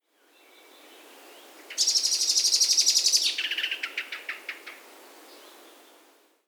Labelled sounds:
Common Blackbird (Turdus merula)
- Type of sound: call
- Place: Gmina Wyry (near Tychy), Powiat mikołowski, śląskie, Poland
- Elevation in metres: 260
- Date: 2020-05-02 19:57